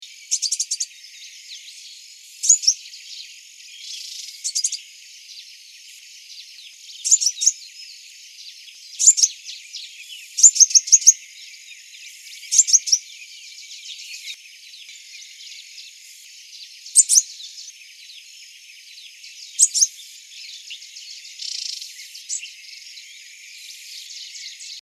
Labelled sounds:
Crimson Sunbird (Aethopyga siparaja)
- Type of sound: call
- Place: Cuc Phuong, Vietnam